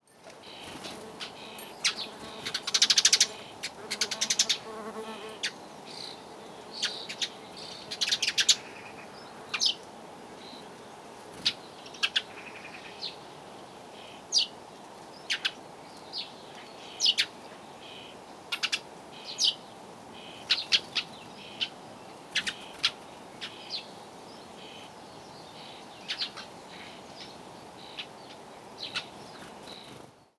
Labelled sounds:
Eurasian Tree Sparrow (Passer montanus)
- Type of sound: call
- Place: Tori, Tori Parish, Pärnu maakond, Estonia
- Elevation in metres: 20
- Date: 2023-06-25 06:00